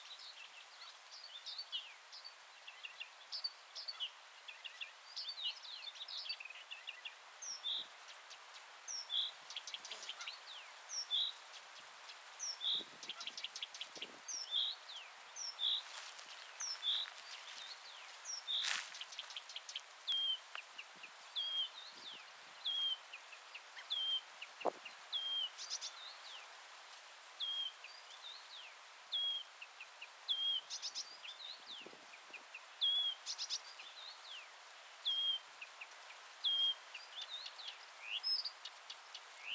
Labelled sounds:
Blyth's Reed Warbler (Acrocephalus dumetorum)
- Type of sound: song